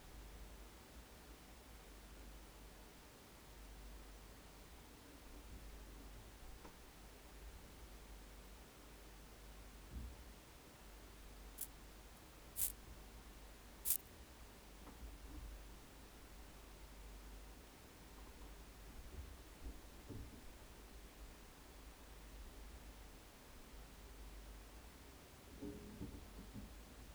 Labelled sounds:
Corsican Grasshopper (Chorthippus corsicus)
- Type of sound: calling song
- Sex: male
- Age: adult
- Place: Corsica, Col de Vergio, 28VII2006, France
- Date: 2006-08-27 10:20
- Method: studio recording
- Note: male A